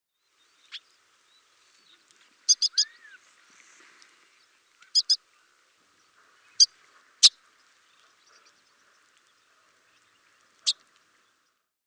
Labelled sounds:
Rufous-necked Snowfinch (Pyrgilauda ruficollis)
- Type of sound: call
- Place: Er La pass, Qinghai, China
- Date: 2019-07-11 09:00